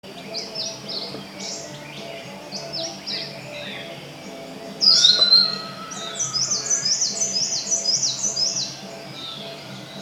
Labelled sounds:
Hartert's Leaf Warbler (Phylloscopus goodsoni)
- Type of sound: call, song
- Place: Tatkon, Yamethin, Naypyidaw Union Territory, Myanmar
- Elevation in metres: 600
- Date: 2015-10-19 08:00